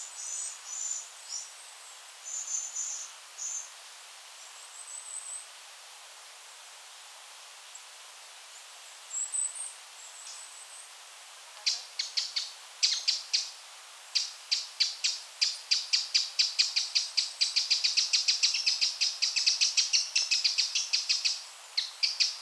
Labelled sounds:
Goldcrest (Regulus regulus)